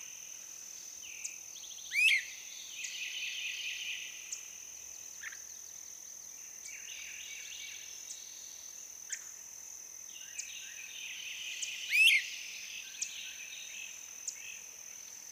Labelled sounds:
Great Crested Flycatcher (Myiarchus crinitus)
- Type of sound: dawn song